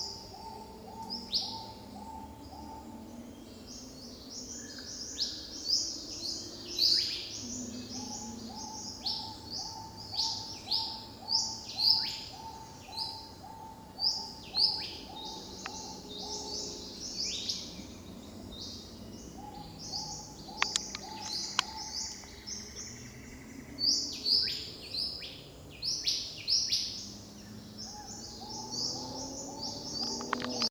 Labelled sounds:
Australian Golden Whistler (Pachycephala pectoralis)
- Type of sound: call